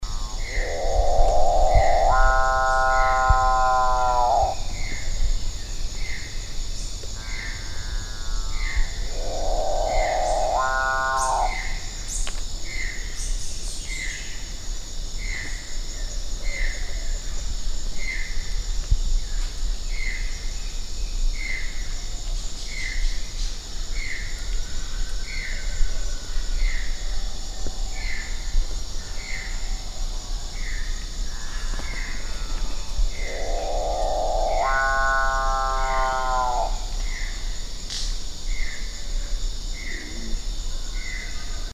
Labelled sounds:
Capuchinbird (Perissocephalus tricolor)
- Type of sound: song
- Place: Serra do Navio, AP, Brazil
- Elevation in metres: 120
- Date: 2007-11-18 07:25